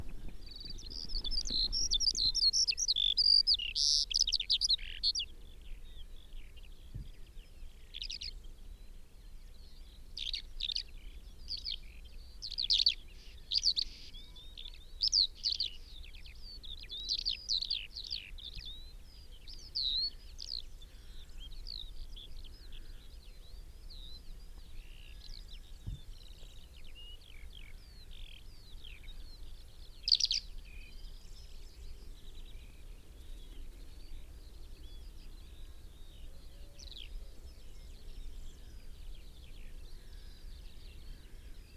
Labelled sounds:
Eurasian Skylark (Alauda arvensis)
- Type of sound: flight call, song
- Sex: male
- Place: Ryedale District (near Helperthorpe), North Yorkshire, England, United Kingdom
- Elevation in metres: 80
- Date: 2012-06-02 06:02
- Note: Skylark song and flight calls ... not filtered ... parabolic ... footsteps